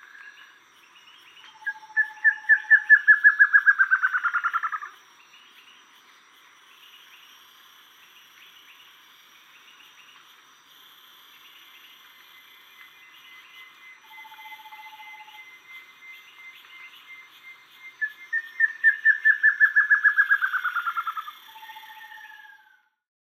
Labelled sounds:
Scarlet-rumped Trogon (Harpactes duvaucelii)
- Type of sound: song